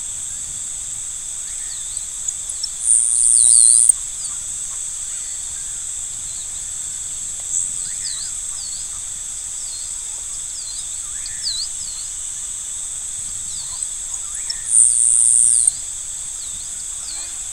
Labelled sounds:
Grasshopper Sparrow (Ammodramus savannarum)
- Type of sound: song